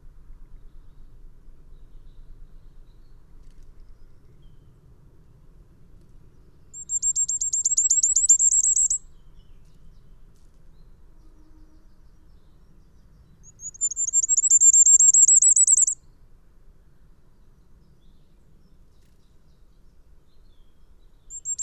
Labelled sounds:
Common Firecrest (Regulus ignicapilla)
- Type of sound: song